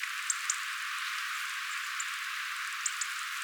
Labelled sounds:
Hawfinch (Coccothraustes coccothraustes)
- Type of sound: call
- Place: Baikal Ringing Station, Tankhoy, Irkutsk, Russian Federation
- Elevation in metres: 440
- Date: 2018-05-18 08:52